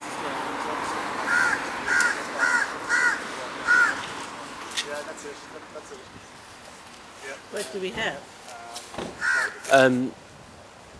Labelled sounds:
House Crow (Corvus splendens)
- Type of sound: call
- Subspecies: splendens
- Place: Cobh, Cork, Cork, Ireland
- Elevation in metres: 20
- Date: 2010-09-13 09:30
- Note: Recorded using a Sony HDR-CX105 camcorder. Edited using Audacity; normalised, noise removal and high pass filter